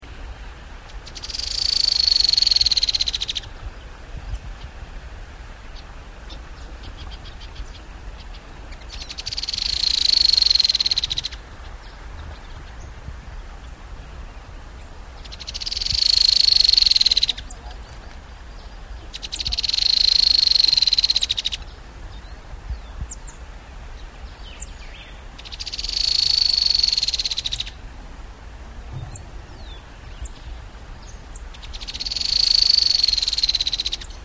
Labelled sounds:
Rusty-vented Canastero (Asthenes dorbignyi)
- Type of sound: song
- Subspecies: dorbignyi
- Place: Honduras, Tariquia, Tarija, Bolivia
- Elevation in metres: 2450
- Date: 1992-10-01